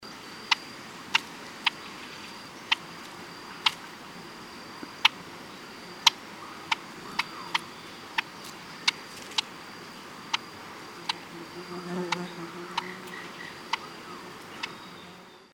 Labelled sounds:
White-breasted Tapaculo (Eleoscytalopus indigoticus)
- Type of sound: call
- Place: Parque Estadual Intervales. Barra Grande, Brazil
- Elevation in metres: 800
- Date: 2002-08-12 10:33
- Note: Track with secondary forest on one side and scrub on the other. Natural calls of bird in low, dense vegetation. This is Call B in our DVD-ROM 'Birds of Brazil'